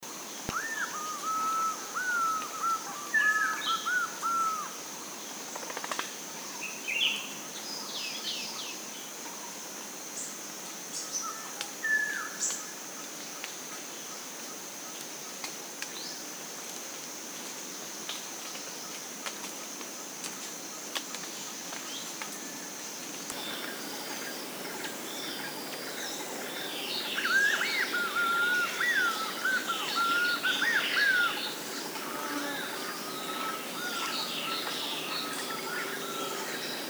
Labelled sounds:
Ashy-headed Green Pigeon (Treron phayrei)
- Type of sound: song
- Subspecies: phayrei
- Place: Cát Tiên National Park, Tân Phú, Dong Nai, Vietnam
- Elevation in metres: 140
- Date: 2014-03-14 07:56